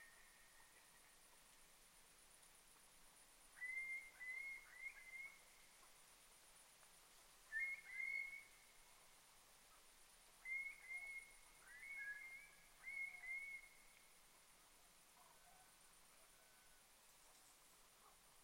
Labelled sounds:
Eurasian Curlew (Numenius arquata)
- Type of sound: call